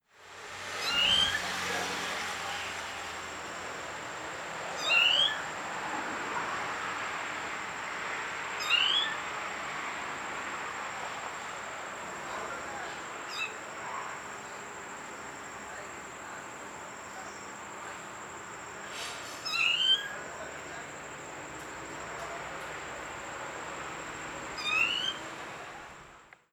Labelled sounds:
Clay-colored Thrush (Turdus grayi)
- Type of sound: call
- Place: Posada Andrea Christina Heredia Province, Puerto Viejo de Sarapiqui Costa Rica, Costa Rica
- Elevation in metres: 50
- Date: 2017-11-11 18:00